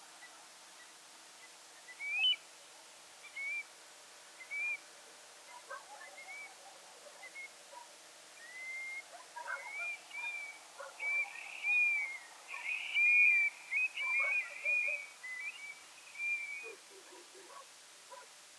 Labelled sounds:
Eurasian Stone-curlew (Burhinus oedicnemus)
- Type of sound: call, song
- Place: Valensole, Alpes-de-Haute-Provence, Provence-Alpes-Côte d'Azur, France
- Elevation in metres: 550
- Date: 2020-03-27 19:36
- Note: Amplification 15db Filtre passe haut 1Khz, -12 db